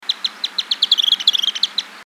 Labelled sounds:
Buff-winged Cinclodes (Cinclodes fuscus)
- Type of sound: song
- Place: Valle Challhuaco, Bariloche (PN Nahuel Huapi), Río Negro, Argentina
- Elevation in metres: 1500
- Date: 2012-11-12
- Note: Figure 3c (Lopez-Lanus in press). C. l. BLL360/30